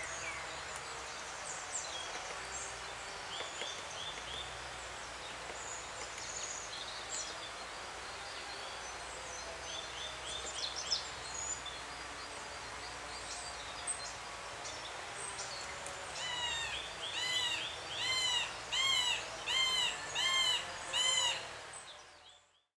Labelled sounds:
Middle Spotted Woodpecker (Dendrocoptes medius)
- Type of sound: song